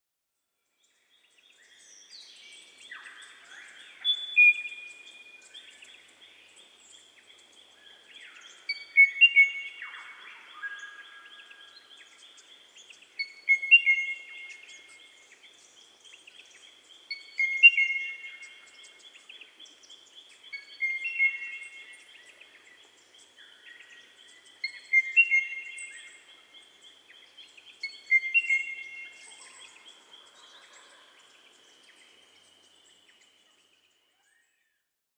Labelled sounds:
Crimson Rosella (Platycercus elegans)
- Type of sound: song
- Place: Mummel Gulf National Park, New South Wales, Australia
- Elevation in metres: 1200
- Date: 2020-06-25 08:30